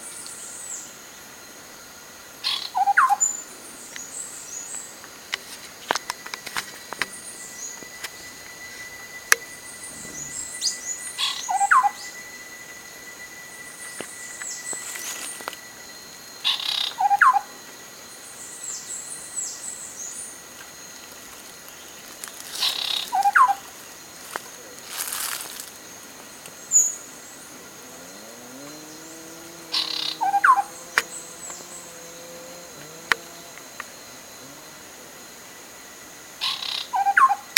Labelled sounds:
Black-bellied Wren (Pheugopedius fasciatoventris)
- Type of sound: song